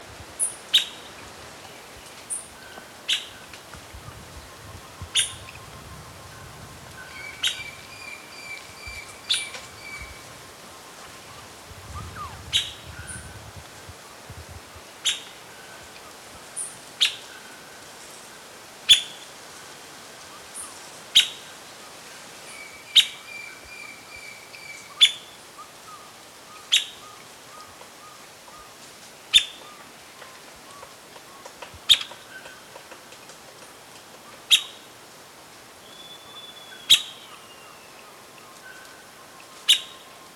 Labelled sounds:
White-spotted Woodpecker (Veniliornis spilogaster)
- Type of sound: call
- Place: Intervales National Park, Sao Paulo, Brazil
- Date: 2004-08-05 11:15
- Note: ID certainty 100%. (Archiv. tape 331 side A track 39 seq. C)